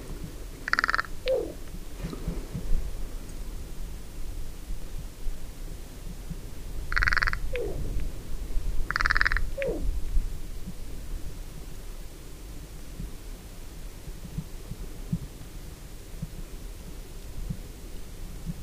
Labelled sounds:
Carrion Crow (Corvus corone)
- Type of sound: call